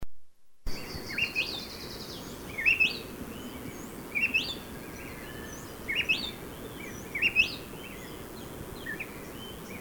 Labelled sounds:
Grey-breasted Wood Wren (Henicorhina leucophrys)
- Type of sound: song
- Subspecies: leucophrys
- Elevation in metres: 2100
- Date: 1990-09-03